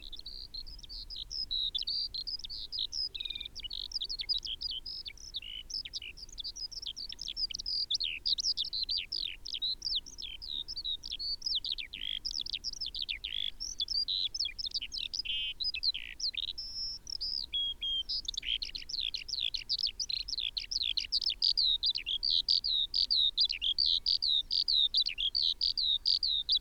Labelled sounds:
Eurasian Skylark (Alauda arvensis)
- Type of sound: song
- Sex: male
- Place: Ryedale District (near Helperthorpe), North Yorkshire, England, United Kingdom
- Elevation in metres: 80
- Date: 2014-06-18 07:01